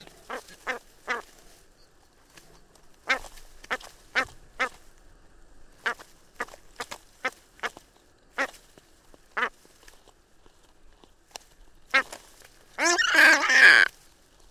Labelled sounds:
Brown Booby (Sula leucogaster)
- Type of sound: call
- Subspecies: brewsteri
- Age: juvenile
- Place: isla larga, PN Marietas, Nayarit, Mexico
- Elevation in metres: 10
- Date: 2016-09-16 17:30
- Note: wildtronics mono amplified DR05